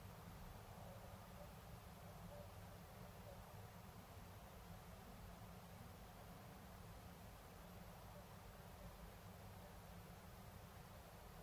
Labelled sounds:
Tawny Owl (Strix aluco)
- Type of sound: song